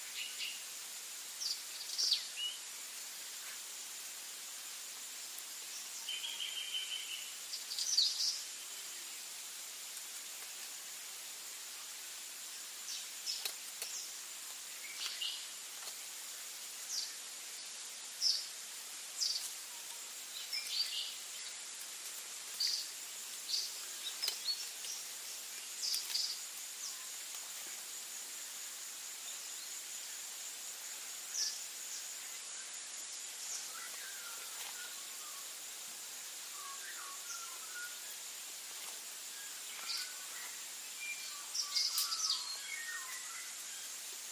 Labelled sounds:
Black Grasswren (Amytornis housei)